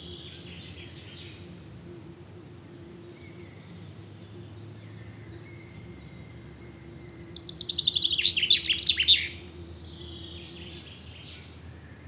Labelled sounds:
Common Chaffinch (Fringilla coelebs)
- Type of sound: song